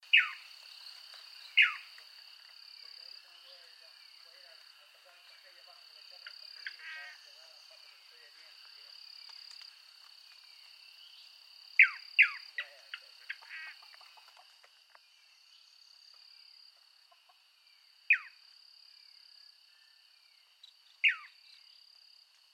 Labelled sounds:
Yungas Manakin (Chiroxiphia boliviana)
- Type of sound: song
- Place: Plataforma, San Martin, Peru
- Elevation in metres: 1600
- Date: 2015-06-26 09:30